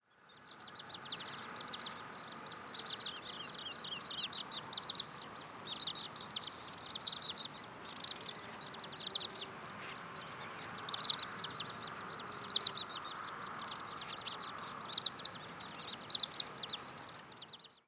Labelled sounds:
Wood Sandpiper (Tringa glareola)
- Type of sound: flight call
- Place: Gmina Krzywiń (near Krzywiń), Powiat kościański, Wielkopolskie, Poland
- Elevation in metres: 70
- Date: 2021-08-10 10:41